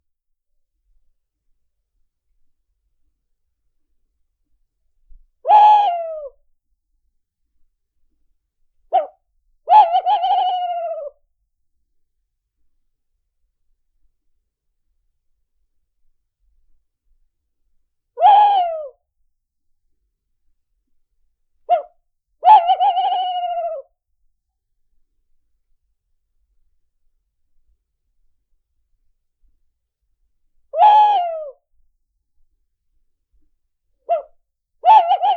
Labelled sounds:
Tawny Owl (Strix aluco)
- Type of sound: song
- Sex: male
- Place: La Roche-l'Abeille, Haute-Vienne, Nouvelle-Aquitaine, France
- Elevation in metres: 460
- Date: 2018-12-25 23:30